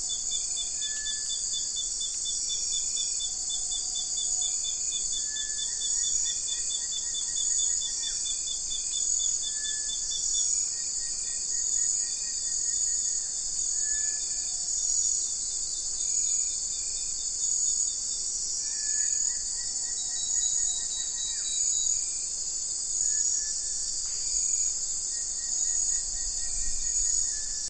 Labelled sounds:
Cinereous Tinamou (Crypturellus cinereus)
- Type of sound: song